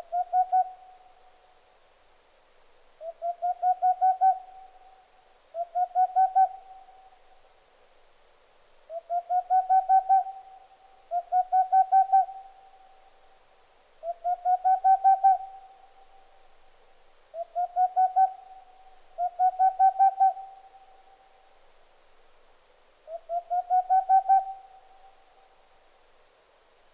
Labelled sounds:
Boreal Owl (Aegolius funereus)
- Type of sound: song